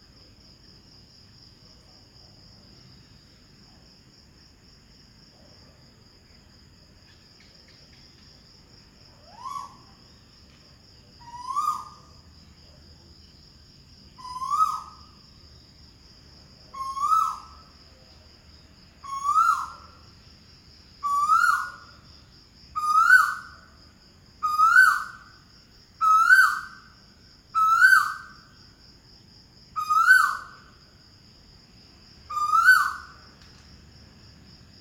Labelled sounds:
Asian Koel (Eudynamys scolopaceus)
- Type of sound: call